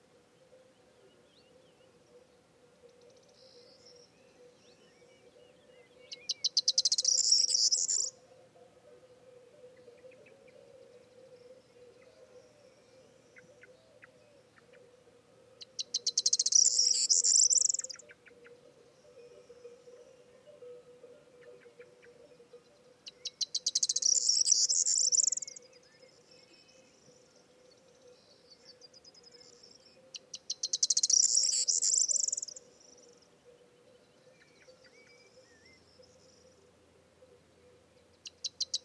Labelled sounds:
Corn Bunting (Emberiza calandra)
- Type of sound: song